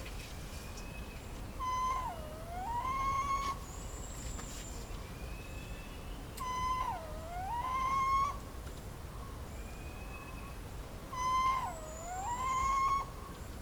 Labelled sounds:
Schneider's Pitta (Hydrornis schneideri)
- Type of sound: call